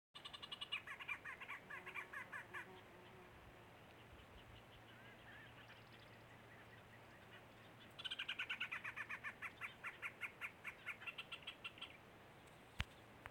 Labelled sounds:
Northern Brownbul (Phyllastrephus strepitans)
- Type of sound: song
- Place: kwakilusu, oloitoktok, Kenya
- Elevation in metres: 1400
- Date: 2020-06-04 10:15
- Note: a bird on top of a small bush